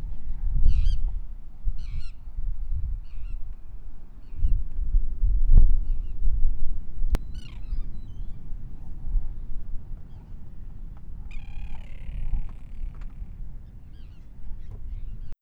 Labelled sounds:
South American Tern (Sterna hirundinacea)
- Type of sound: begging call, call
- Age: adult, juvenile
- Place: Ecuasal Mar Bravo, Santa Elena, Ecuador
- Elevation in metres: 0
- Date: 2023-07-31 15:30
- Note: One adult in flight first, then provisioning a juvenile on the ground. Brackish lagoons inside a salt-evaporating artificial wetland